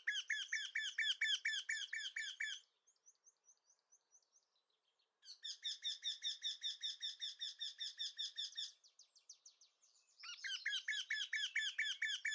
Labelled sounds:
Eurasian Wryneck (Jynx torquilla)